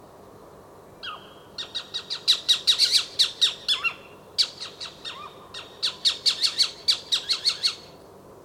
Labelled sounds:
Little Owl (Athene noctua)
- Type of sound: call
- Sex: female
- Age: adult
- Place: Coudray, Mayenne, Pays de la Loire, France
- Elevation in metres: 70
- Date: 2021-03-28 06:30